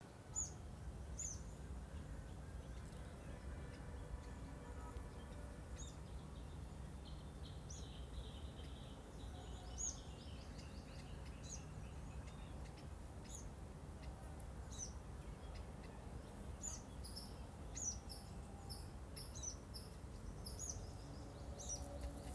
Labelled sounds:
Tawny-bellied Babbler (Dumetia hyperythra)
- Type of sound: a periodic 'tweee ' with a continuous muted 'chur-chur' chirping in the backgro
- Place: Kattankulathur, Kanchipuram, Tamil Nadu, India
- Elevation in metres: 40
- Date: 2018-01-04 12:00
- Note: A big group of about seven birds were foraging in the underbush, frequently darting between the shrubs